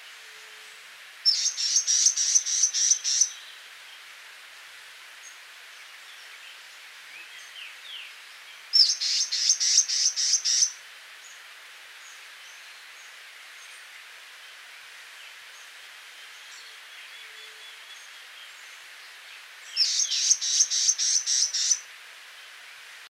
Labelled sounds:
Rufous-tailed Antbird (Drymophila genei)
- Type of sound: song